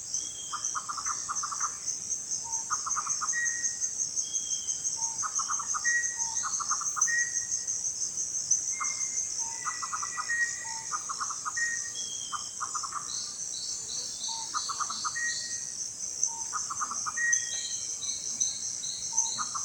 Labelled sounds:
Song Wren (Cyphorhinus phaeocephalus)